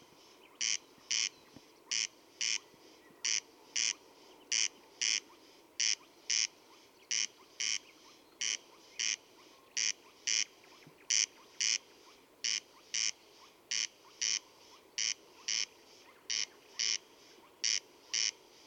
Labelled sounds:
Corn Crake (Crex crex)
- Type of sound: song